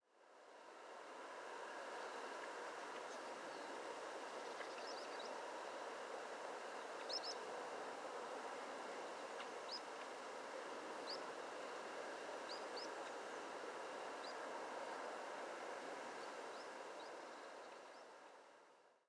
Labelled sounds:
Meadow Pipit (Anthus pratensis)
- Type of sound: call, flight call
- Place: Landsort, Nynäshamn Municipality, Stockholms län, Sweden
- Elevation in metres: 10
- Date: 2023-09-14 09:00